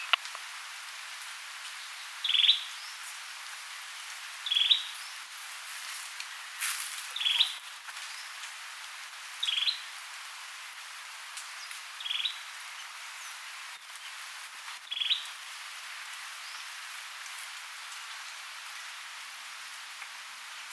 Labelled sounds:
Dark-necked Tailorbird (Orthotomus atrogularis)
- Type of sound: call
- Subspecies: nitidus
- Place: Krong Siem Reap, Siem Reap, Siem Reap Province, Cambodia
- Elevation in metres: 40
- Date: 2018-11-20 13:00
- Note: Natural calls of single individual in bushes, about 2 meters above ground, calling every few minutes for a brief period, then moving around in bushes before calling again